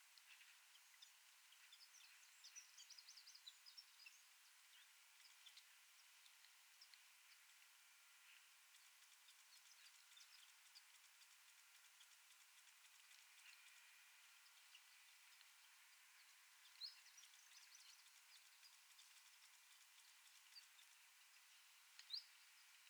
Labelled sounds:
Common Chiffchaff (Phylloscopus collybita)